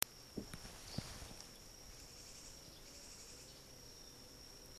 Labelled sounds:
Immaculate Antbird (Myrmeciza immaculata)
- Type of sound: Churrs (Multi-note calls)
- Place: Santa Cecilia, Serrania de San Lucas, Colombia
- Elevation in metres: 1550
- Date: 2010-01-07 12:30